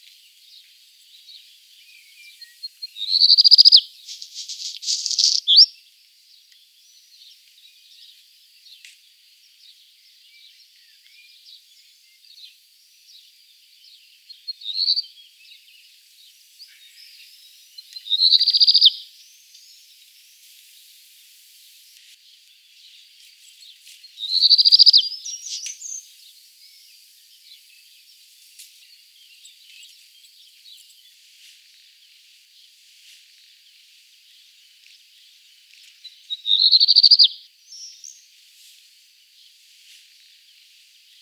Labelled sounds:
Black Redstart (Phoenicurus ochruros)
- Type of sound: song
- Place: Gerfalco, Grosseto, Tuscany, Italy
- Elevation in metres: 750
- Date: 2013-06-02 17:00